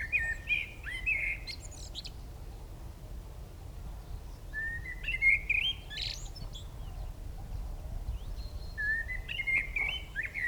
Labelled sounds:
Common Blackbird (Turdus merula)
- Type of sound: song